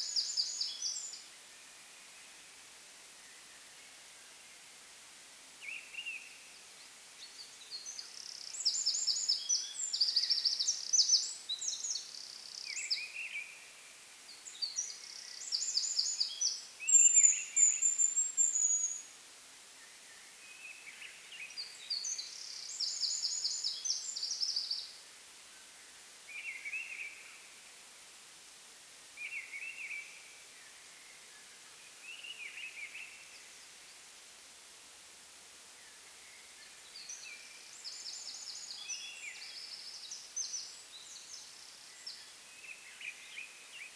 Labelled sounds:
Hazel Grouse (Tetrastes bonasia)
- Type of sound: song